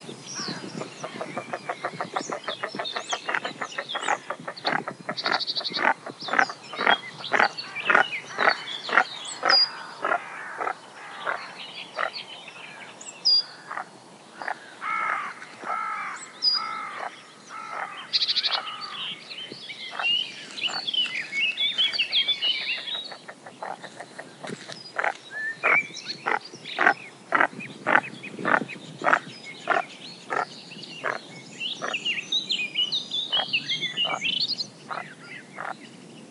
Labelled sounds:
Common Merganser (Mergus merganser)
- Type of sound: flight call
- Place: Siebentischwald, Augsburg, Bavarian Swabia, Bavaria, Germany
- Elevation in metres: 500
- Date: 2013-05-25 08:00
- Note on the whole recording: 2 -4 birds were flighing circles above a meadow with a brook, at the edge of mixed forest